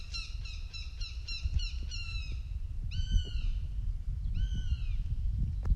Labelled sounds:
Northern Goshawk (Accipiter gentilis)
- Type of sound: call
- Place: Miller Canyon, Cochise County, Arizona, United States
- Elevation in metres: 1800
- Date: 2018-08-13 09:30